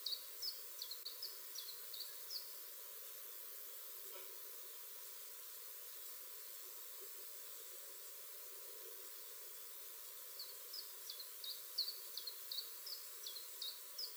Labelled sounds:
Common Chiffchaff (Phylloscopus collybita)